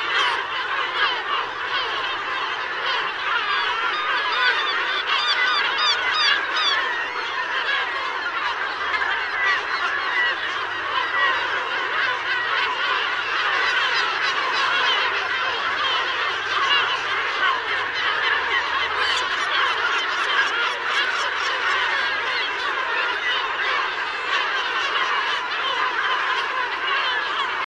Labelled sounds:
Yellow-legged Gull (Larus michahellis)
- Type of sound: call